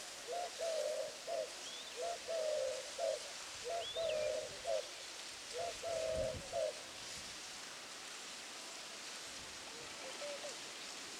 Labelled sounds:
Eurasian Collared Dove (Streptopelia decaocto)
- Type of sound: call, song
- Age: adult
- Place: Dahab, South Sinai Governorate, Wadi Qnai, Egypt
- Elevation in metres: 90
- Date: 1024-03-04 09:23
- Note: At the oasis